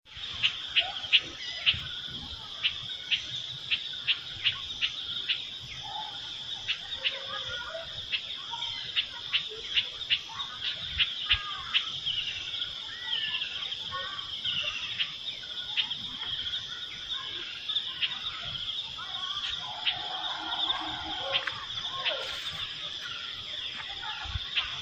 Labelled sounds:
Black-throated Wattle-eye (Platysteira peltata)
- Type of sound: call
- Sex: male
- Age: adult
- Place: Mandegee farm, oloitoktok, Kenya
- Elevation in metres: 1500
- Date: 2020-11-04 17:27
- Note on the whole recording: bird calling above me, recording slightly amplified